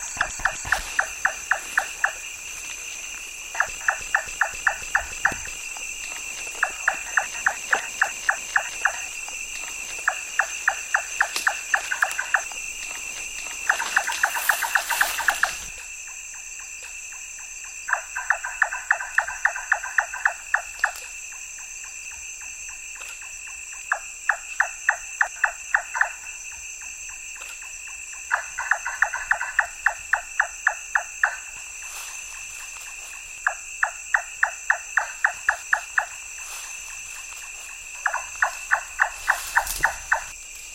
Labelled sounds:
Large-tailed Nightjar (Caprimulgus macrurus)
- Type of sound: song
- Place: Wetar Island, Indonesia
- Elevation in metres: 190
- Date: 2014-10-12 19:30